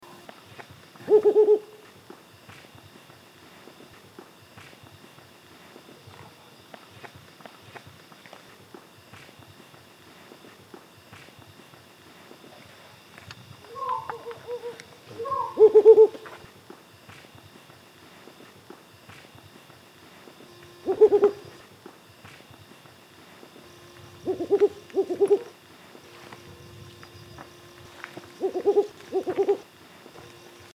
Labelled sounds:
Mottled Wood Owl (Strix ocellata)
- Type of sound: song
- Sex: female, male
- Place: Melghat Tiger Reserve, Maharashtra, India
- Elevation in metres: 650
- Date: 2013-01-31 04:55
- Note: A duet. Subspecies maybe grisescens? Same pair as on XC128102, XC149334